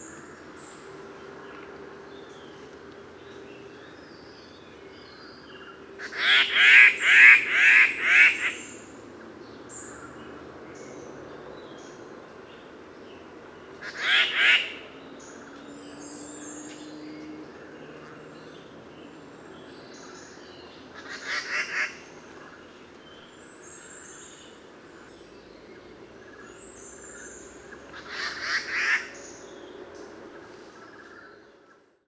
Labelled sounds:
Bornean Treepie (Dendrocitta cinerascens)
- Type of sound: call